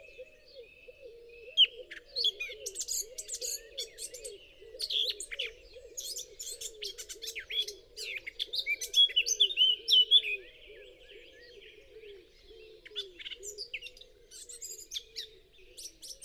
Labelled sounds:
Eurasian Blackcap (Sylvia atricapilla)
- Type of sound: song